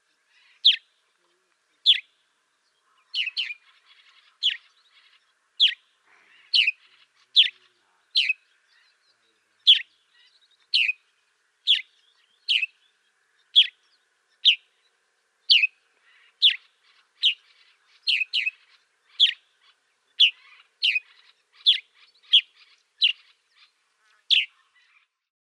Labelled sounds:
Swainson's Sparrow (Passer swainsonii)